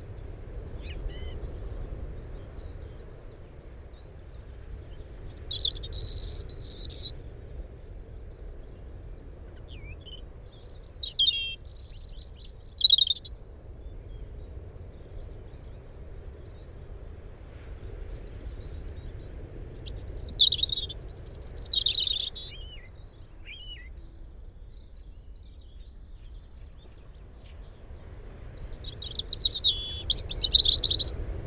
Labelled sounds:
European Robin (Erithacus rubecula)
- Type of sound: song